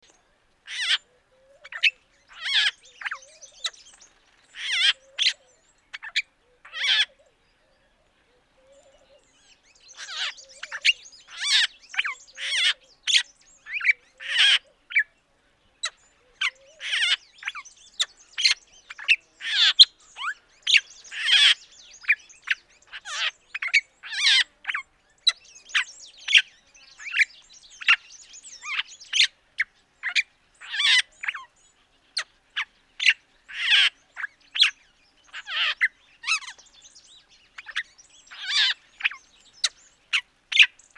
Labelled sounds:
Greater Blue-eared Starling (Lamprotornis chalybaeus)
- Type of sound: song
- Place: Jemma Valley, Ethiopia
- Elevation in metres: 1500
- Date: 2014-12-20 10:00
- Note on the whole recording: natural vocalizations; song from a single bird perched hidden in a tall bush along a dry stream through open thornscrub